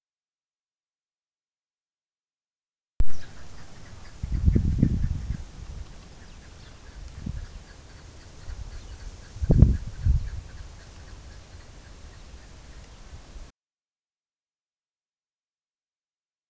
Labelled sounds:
Chukar Partridge (Alectoris chukar)
- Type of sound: call
- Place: Perivolia, Larnaca, Cyprus
- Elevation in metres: 0
- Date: 2019-09-07 11:30